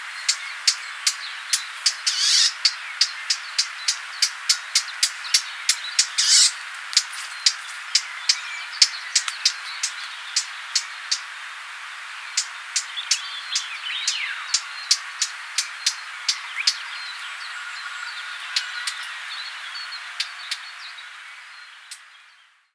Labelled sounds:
Eurasian Blackcap (Sylvia atricapilla)
- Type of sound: alarm call